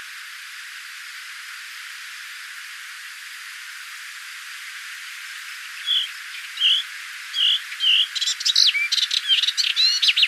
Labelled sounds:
Melodious Warbler (Hippolais polyglotta)
- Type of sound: song